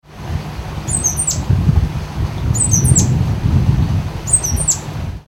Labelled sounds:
Bicolored Conebill (Conirostrum bicolor)
- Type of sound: song
- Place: Bairro do Guaraú, Peruíbe, São Paulo State, Brazil
- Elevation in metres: 5
- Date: 2008-10-15